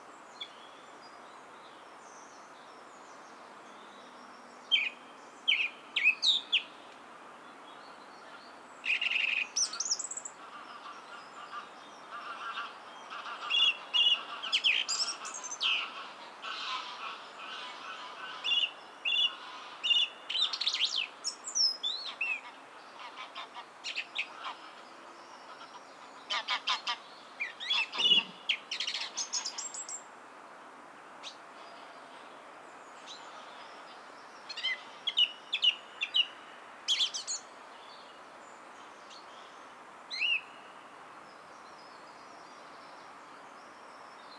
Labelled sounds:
Song Thrush (Turdus philomelos)
- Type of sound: song